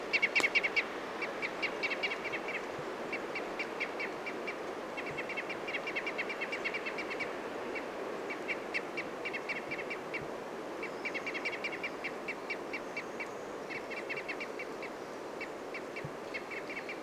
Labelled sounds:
Red Crossbill (Loxia curvirostra)
- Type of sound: alarm call, call, flight call
- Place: Grande-Rivière Château, Jura, Bourgogne-Franche-Comté, France
- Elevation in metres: 1100
- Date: 2021-04-05 07:00